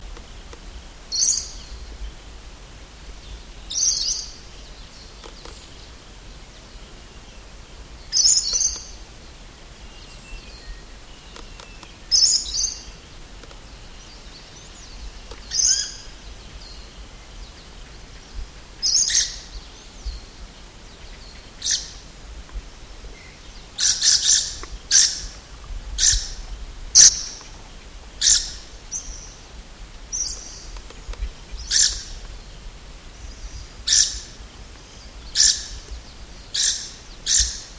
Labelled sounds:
Olive-headed Lorikeet (Trichoglossus euteles)
- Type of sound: call
- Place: Timor Barat, Gunung Mutis, Indonesia
- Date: 1999-04-24
- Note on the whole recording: Previously published on AVoCet as AV5692. Certainty: 100%. ID determined by: seen. GPS: GoogleEarth. two birds calling perched, one flew off, and then at the very end the other one flew off. Flight call is much higher pitched